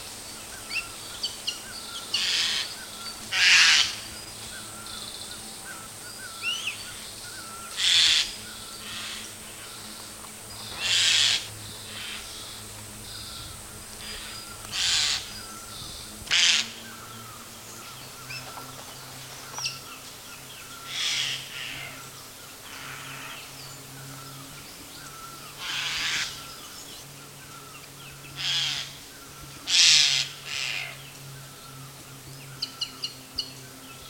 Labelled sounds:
Eurasian Jay (Garrulus glandarius)
- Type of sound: call
- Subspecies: leucotis
- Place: Chiang Mai, Amphoe Mueang Chiang Mai, Chang Wat Chiang Mai, Thailand
- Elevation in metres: 1600
- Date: 1986-01-30 12:30